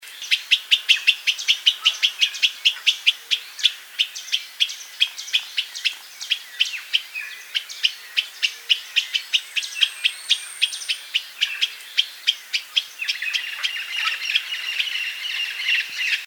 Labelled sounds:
Two-banded Warbler (Myiothlypis bivittata)
- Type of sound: call
- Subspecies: argentinae
- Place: Abra Santa Laura, Salta, Argentina
- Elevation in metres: 1520
- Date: 2006-12-04 17:49